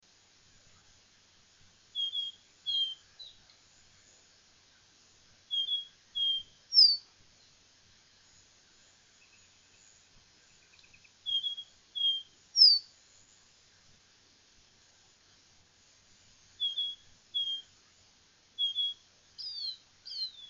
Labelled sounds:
Dark-throated Seedeater (Sporophila ruficollis)
- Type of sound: song
- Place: Reserva Privada de Uso Múltiple “Federico Wildermuth”, Santa Fe, Argentina., Argentina
- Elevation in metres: 50
- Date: 2007-02-11 12:00